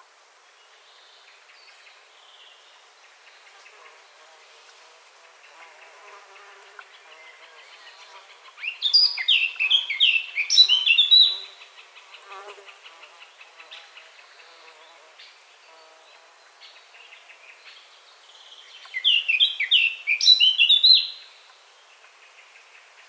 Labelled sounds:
Eurasian Blackcap (Sylvia atricapilla)
- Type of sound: song